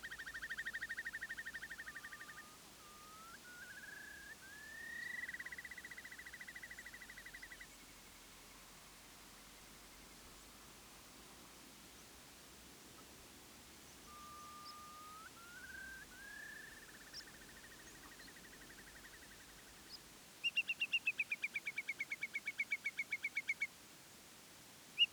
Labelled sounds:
Eurasian Whimbrel (Numenius phaeopus)